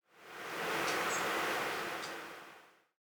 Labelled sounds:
European Robin (Erithacus rubecula)
- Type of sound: nocturnal flight call
- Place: Cordes-sur-Ciel, Tarn, Occitanie, France
- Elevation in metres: 280
- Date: 2024-03-13 05:40
- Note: High-pass filtered. ls-p5 + esm stereo aom5024